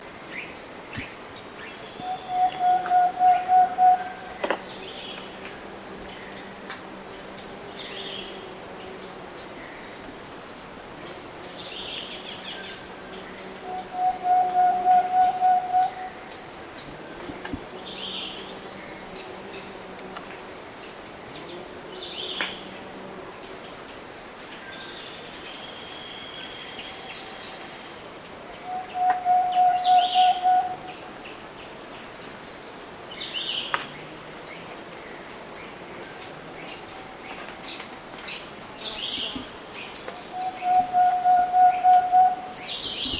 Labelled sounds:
Thrush-like Antpitta (Myrmothera campanisona)
- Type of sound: song
- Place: Roura, Montagne des Chevaux, French Guiana
- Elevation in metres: 110
- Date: 2019-01-13 09:00